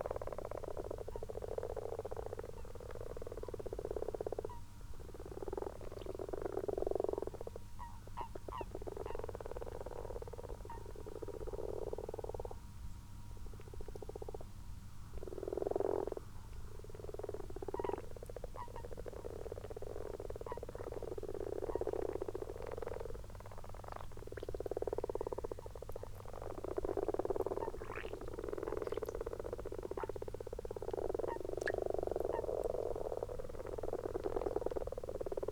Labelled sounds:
Common Frog (Rana temporaria)
- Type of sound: advertisement call